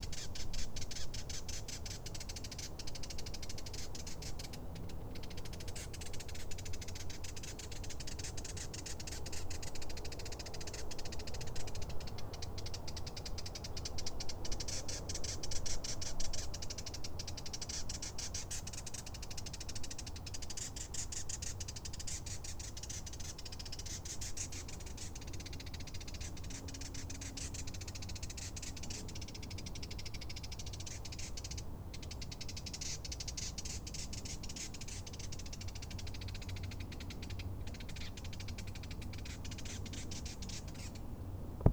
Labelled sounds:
Sardinian Warbler (Curruca melanocephala)
- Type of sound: call
- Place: Mata da Machada, Portugal
- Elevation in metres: 10
- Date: 2022-06-14 19:06